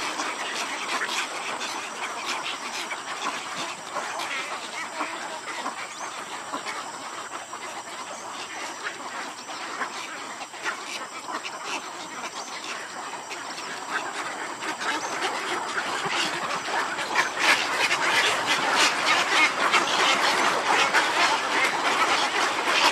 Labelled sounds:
Western Cattle Egret (Bubulcus ibis)
- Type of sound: call